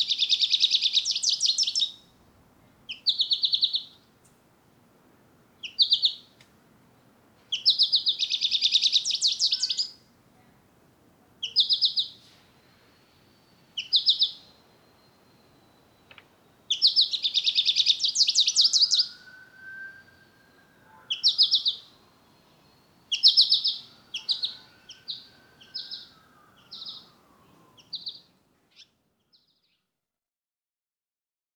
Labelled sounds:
American Goldfinch (Spinus tristis)